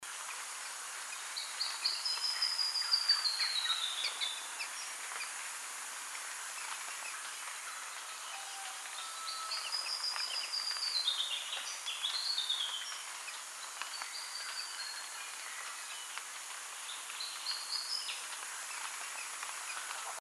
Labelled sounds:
Olive Sunbird (Cyanomitra olivacea)
- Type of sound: song
- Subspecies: changamwensis
- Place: Taita Hills, Ngangao Forest, Kenya
- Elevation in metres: 1800
- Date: 2018-12-02 06:12